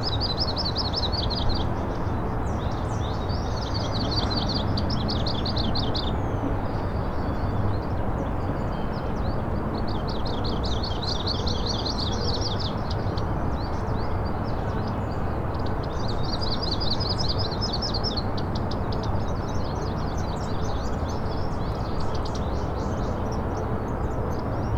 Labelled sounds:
Myrtle Warbler (Setophaga coronata)
- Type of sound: song